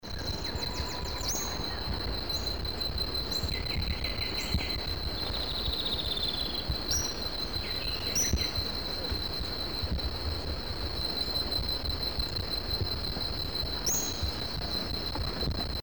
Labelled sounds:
Yellow-olive Flatbill (Tolmomyias sulphurescens)
- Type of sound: call
- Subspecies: confusus
- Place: Napo: km 35 Narupa-Loreto road, Ecuador
- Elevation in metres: 1080
- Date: 1996-08-26 07:00